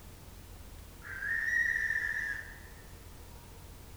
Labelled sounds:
Western Barn Owl (Tyto alba)
- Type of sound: call
- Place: Otegem, Belgium
- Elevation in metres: 30
- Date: 2023-02-21 02:18